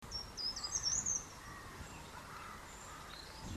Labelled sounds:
Short-toed Treecreeper (Certhia brachydactyla)
- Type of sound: song
- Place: Margem do Rio Minho, Vila Nova de Cerveira, Viana do Castelo, Portugal
- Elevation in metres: 0
- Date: 2019-07-20 12:42